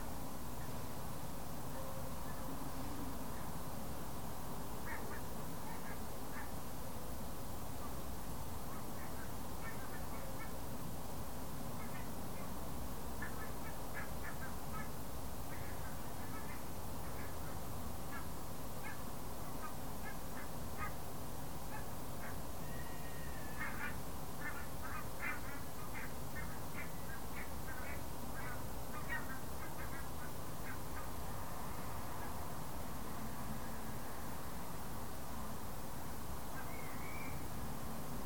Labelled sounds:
Barnacle Goose (Branta leucopsis)
- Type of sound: nocturnal flight call
- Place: Amersfoort, Graaf Janlaan, Utrecht, Netherlands
- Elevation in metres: 10
- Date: 2019-02-12 20:30